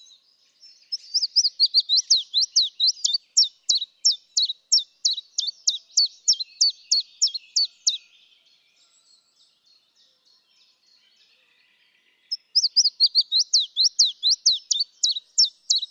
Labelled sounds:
Common Chiffchaff (Phylloscopus collybita)